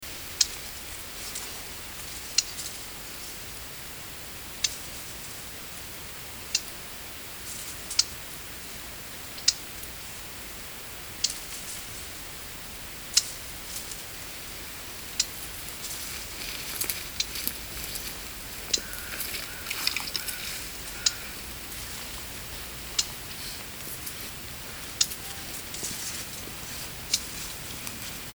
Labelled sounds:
Moustached Warbler (Acrocephalus melanopogon)
- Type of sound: call
- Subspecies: mimicus
- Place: Ağgöl Milli Parkı, Azerbaijan
- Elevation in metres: 0
- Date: 2015-01-20 09:00
- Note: calling while foraging in reed beds